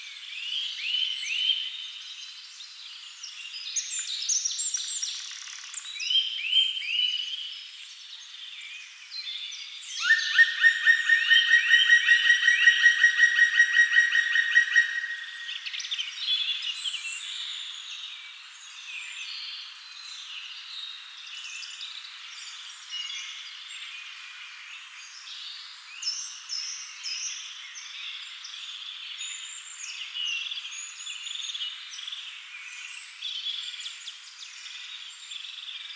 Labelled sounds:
Black Woodpecker (Dryocopus martius)
- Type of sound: song